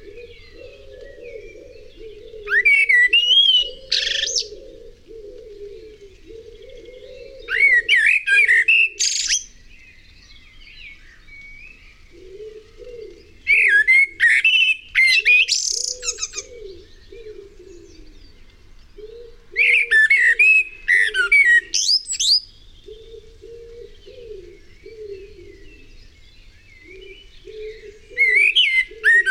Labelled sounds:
Common Blackbird (Turdus merula)
- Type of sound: song